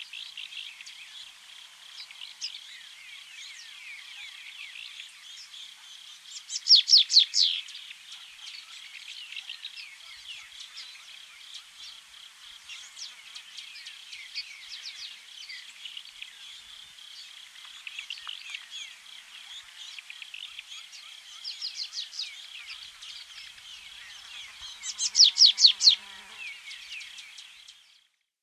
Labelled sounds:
Drab Seedeater (Sporophila simplex)
- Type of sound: song